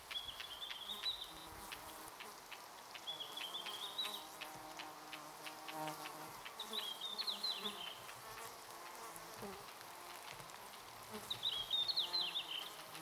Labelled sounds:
Red-flanked Bluetail (Tarsiger cyanurus)
- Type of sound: call, song
- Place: Gorod Yakutsk, Sakha (Yakutiya) Republits, Russian Federation
- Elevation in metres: 160
- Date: 2017-07-02 14:30